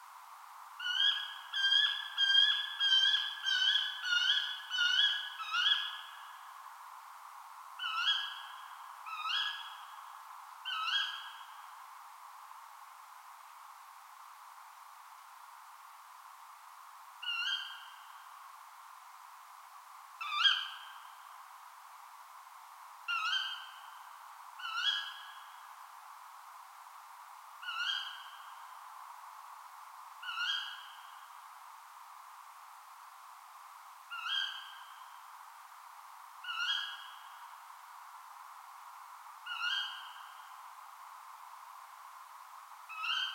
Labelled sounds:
Tawny Owl (Strix aluco)
- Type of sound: call
- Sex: female
- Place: Siebentischwald, Augsburg, Bavarian Swabia, Bavaria, Germany
- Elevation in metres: 500
- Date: 2015-09-16 22:30